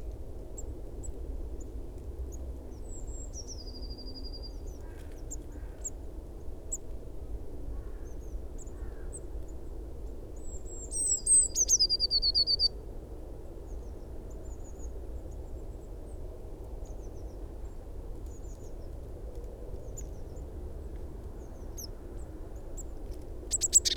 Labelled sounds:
Eurasian Blue Tit (Cyanistes caeruleus)
- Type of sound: call